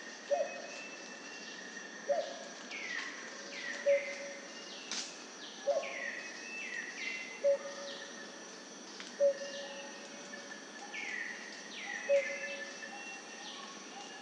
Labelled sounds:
Yellow-billed Barbet (Trachyphonus purpuratus)
- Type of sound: song